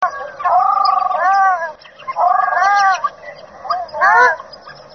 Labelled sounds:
Ruddy Shelduck (Tadorna ferruginea)
- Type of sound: communication
- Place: Mayani Lake, Satara, Maharashtra, India
- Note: Bird comunicate each other during entire winter